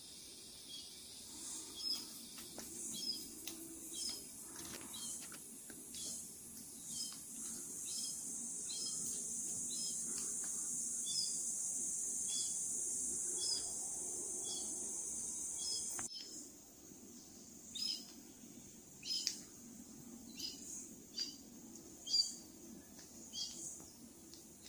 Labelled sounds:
Glossy Black Cockatoo (Calyptorhynchus lathami)
- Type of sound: begging call